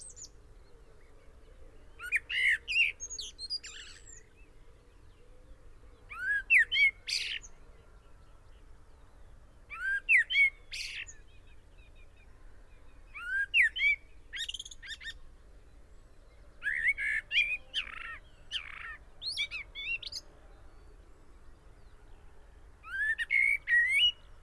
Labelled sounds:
Common Blackbird (Turdus merula)
- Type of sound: song